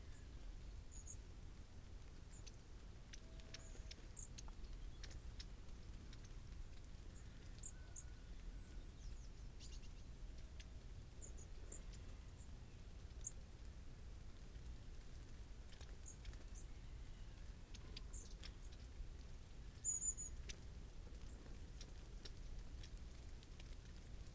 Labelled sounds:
Long-tailed Tit (Aegithalos caudatus)
- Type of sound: call
- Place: Ryedale District (near West Heslerton), North Yorkshire, England, United Kingdom
- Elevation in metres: 170
- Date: 2015-10-07 08:23